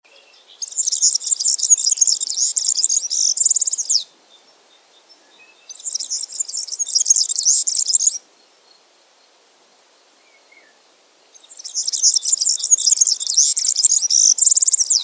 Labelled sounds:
European Serin (Serinus serinus)
- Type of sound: song
- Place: Baden-Württemberg (near Ihringen), Freiburg, Baden-Württemberg, Germany
- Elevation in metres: 280
- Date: 2017-05-02 08:45